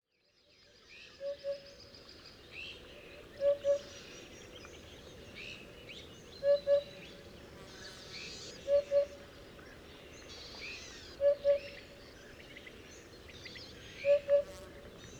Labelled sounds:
Eurasian Hoopoe (Upupa epops)
- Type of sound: song
- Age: adult
- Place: Campo Arañuelo (near La Herguijuela), Cáceres, Extremadura, Spain
- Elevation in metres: 240
- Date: 2023-06-06 08:30
- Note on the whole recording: Upupa epops perched on an oak tree